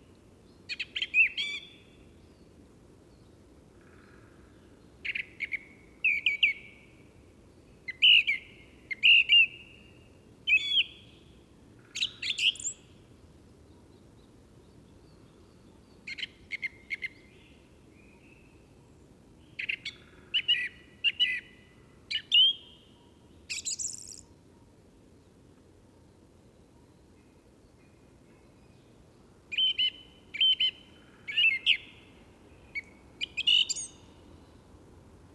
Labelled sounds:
Song Thrush (Turdus philomelos)
- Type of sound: song